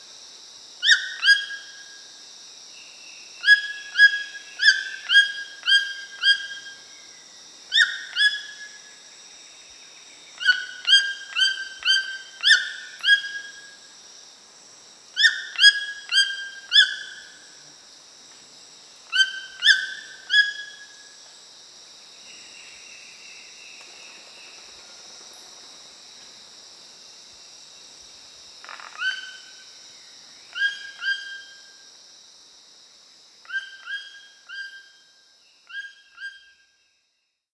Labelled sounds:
White-throated Toucan (Ramphastos tucanus)
- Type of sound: call